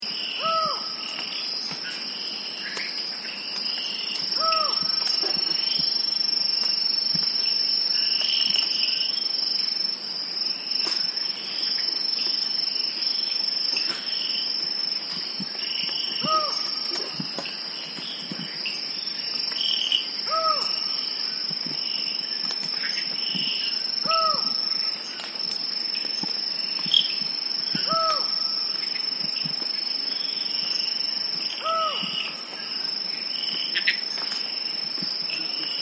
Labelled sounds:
Collared Forest Falcon (Micrastur semitorquatus)
- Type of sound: song
- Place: Old rd Cochabamba - V. Tunari, Camp 4; Carrasco NP, Cochabamba, Bolivia
- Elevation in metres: 1000
- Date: 1996-08-26 18:29